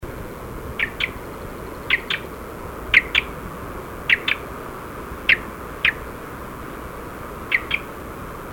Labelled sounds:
Plain-tailed Wren (Pheugopedius euophrys)
- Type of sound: call
- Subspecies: euophrys
- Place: Cotopaxi: sw-slope Volcán Iliniza, Ecuador
- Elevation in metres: 3000
- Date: 1990-08-08